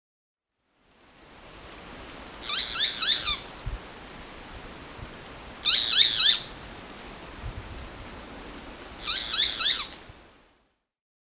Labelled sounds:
Boat-billed Flycatcher (Megarynchus pitangua)
- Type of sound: song
- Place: Mata de São João, Bahia., Brazil
- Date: 2010-05-24 8:10